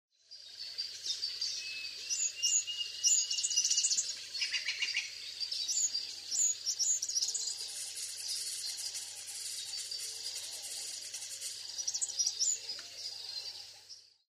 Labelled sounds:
Southern Red Bishop (Euplectes orix)